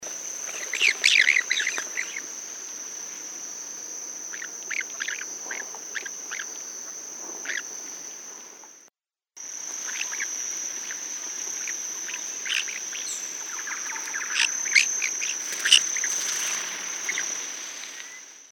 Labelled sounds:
Blaze-winged Parakeet (Pyrrhura devillei)
- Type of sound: call, calls, perched
- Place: Aquidauana, MS. Fazenda Aguapé, Brazil
- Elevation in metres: 128
- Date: 2004-07-16 07:58